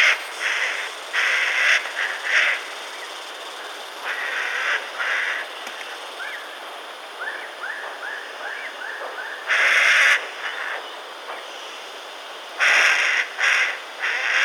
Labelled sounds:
Black Hornbill (Anthracoceros malayanus)
- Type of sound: call